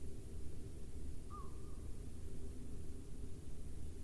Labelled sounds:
Eurasian Bittern (Botaurus stellaris)
- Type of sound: call, flight call, nocturnal flight call
- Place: Flamborough, East Riding of Yorkshire, England, United Kingdom
- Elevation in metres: 50
- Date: 2021-04-24 01:47